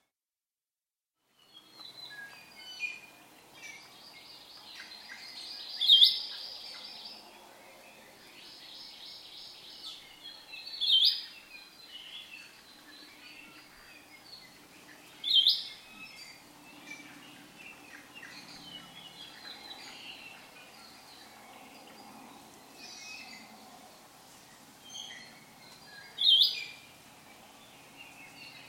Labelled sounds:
Akiapolaau (Hemignathus wilsoni)
- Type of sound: call